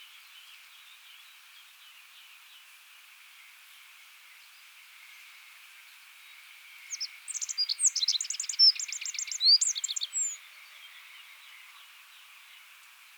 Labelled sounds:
Rock Bunting (Emberiza cia)
- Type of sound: song